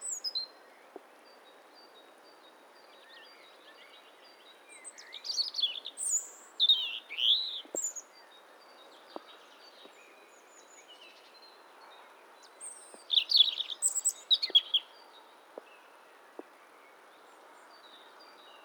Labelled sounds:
European Robin (Erithacus rubecula)
- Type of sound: song